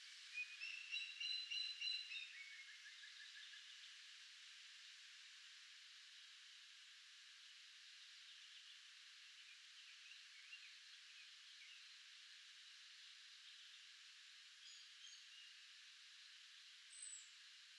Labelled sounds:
Common Black Hawk (Buteogallus anthracinus)
- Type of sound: call